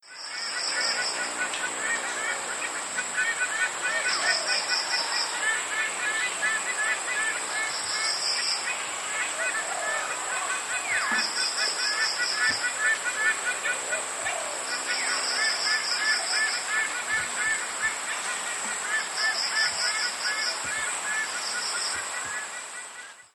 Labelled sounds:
White-bellied Sea Eagle (Haliaeetus leucogaster)
- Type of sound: call
- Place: Muar, Johor, Malaysia
- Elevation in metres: 10
- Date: 2019-08-03 18:30